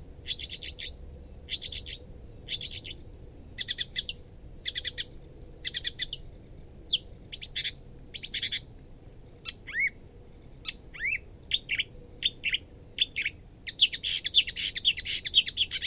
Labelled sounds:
Marsh Warbler (Acrocephalus palustris)
- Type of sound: song